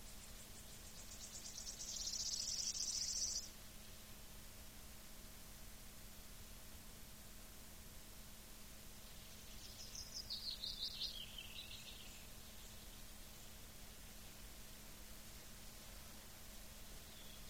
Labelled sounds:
Wood Warbler (Phylloscopus sibilatrix)
- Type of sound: song